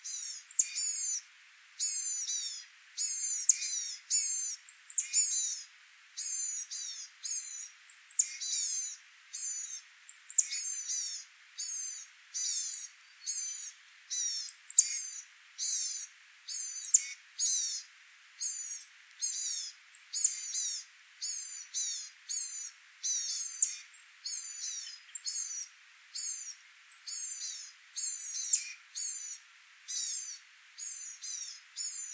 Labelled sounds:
Blue-grey Gnatcatcher (Polioptila caerulea)
- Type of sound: call
- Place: Bowie Nature Park, Fairview, Williamson County, Tennessee, United States
- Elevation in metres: 280
- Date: 2019-04-02 18:30
- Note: Recorded on: H4n Pro with Sennheiser ME66 Processed on: Audacity 2.3.1